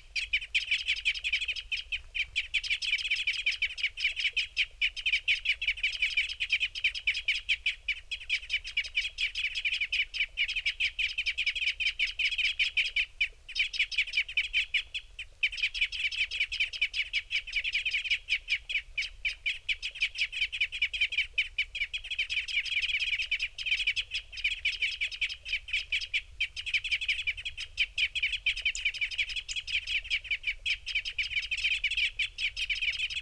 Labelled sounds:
Red Crossbill (Loxia curvirostra)
- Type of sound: call